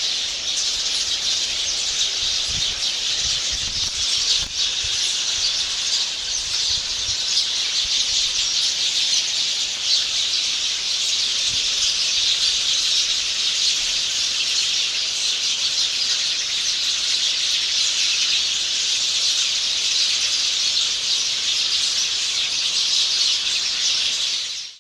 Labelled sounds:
House Sparrow (Passer domesticus)